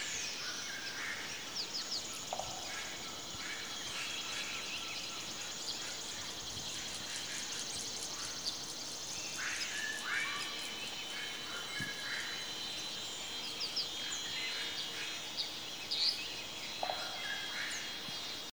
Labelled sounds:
Robust Woodpecker (Campephilus robustus)
- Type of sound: drumming
- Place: Itatiaia National Park - Donati Hotel, Brazil
- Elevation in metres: 950
- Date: 2010-10-23 10:18